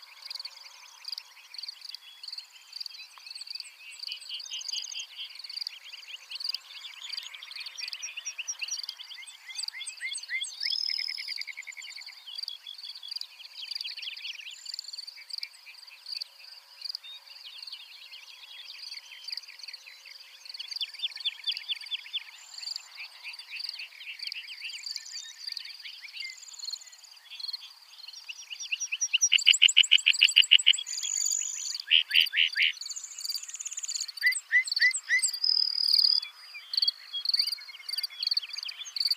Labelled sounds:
Lark Bunting (Calamospiza melanocorys)